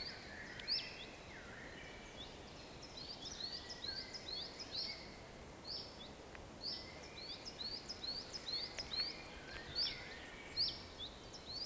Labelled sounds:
Common Chiffchaff (Phylloscopus collybita)